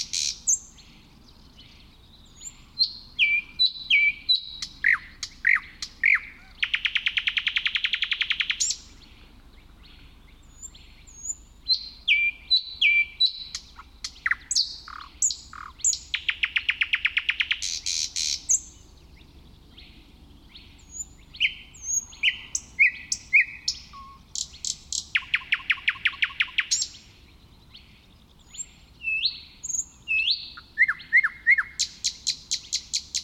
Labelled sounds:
Thrush Nightingale (Luscinia luscinia)
- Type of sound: song